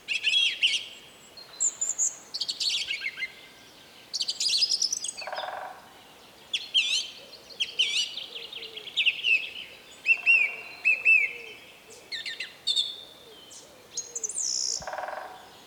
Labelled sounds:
Song Thrush (Turdus philomelos)
- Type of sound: song